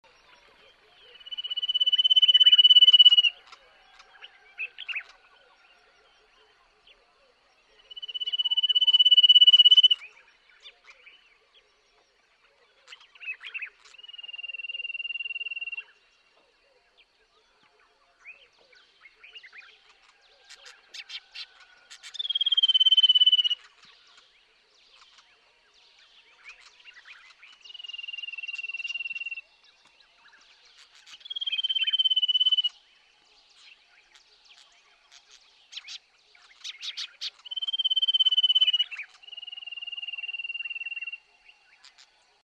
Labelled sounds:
Trilling Cisticola (Cisticola woosnami)
- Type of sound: call, song
- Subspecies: woosnami
- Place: wetland NE of Lk Mburo NP, Uganda
- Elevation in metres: 1335
- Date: 2015-09-12 07:55